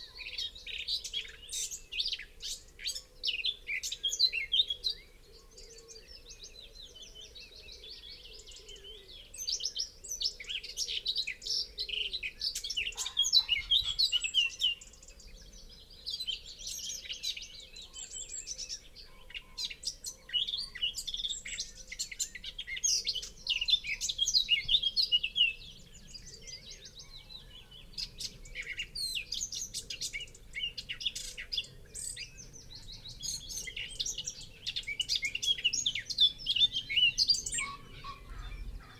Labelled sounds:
Eurasian Blackcap (Sylvia atricapilla)
- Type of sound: song